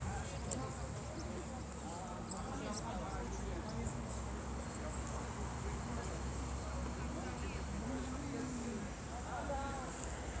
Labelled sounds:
Meadow Pipit (Anthus pratensis)
- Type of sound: flight call
- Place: Kęty, Powiat oświęcimski, Małopolskie, Poland
- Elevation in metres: 280
- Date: 2023-10-30 8:23